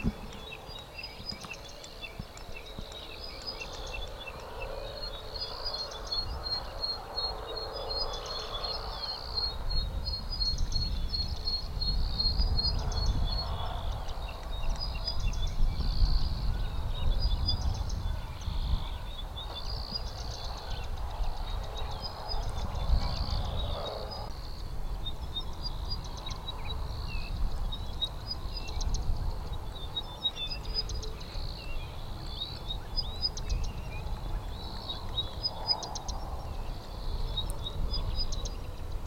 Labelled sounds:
Cloud Cisticola (Cisticola textrix)
- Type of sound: song
- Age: adult
- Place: Grootvlei grasslands, Dewetsdorp rd, Bloemfontein, Free State, South Africa
- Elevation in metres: 1400
- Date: 2020-11-01 07:30